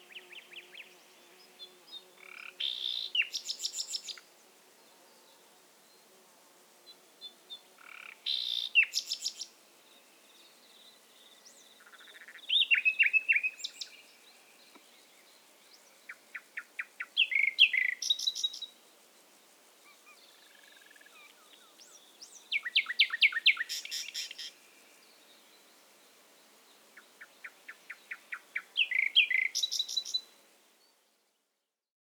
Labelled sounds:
Common Nightingale (Luscinia megarhynchos)
- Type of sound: song